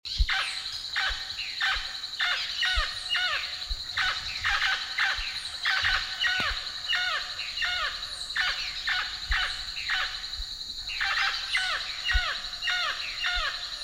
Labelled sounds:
Southern Mealy Amazon (Amazona farinosa)